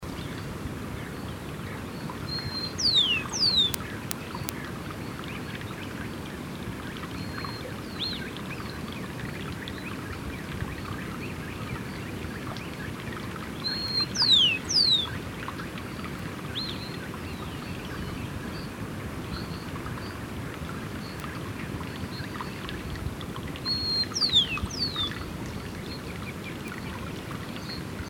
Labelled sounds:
Rufous-collared Sparrow (Zonotrichia capensis)
- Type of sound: song
- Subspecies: costaricensis
- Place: AM Ecuador Loja: Quebrada Sayo 4 km SSW Santiago
- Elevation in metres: 2700
- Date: 1991-03-07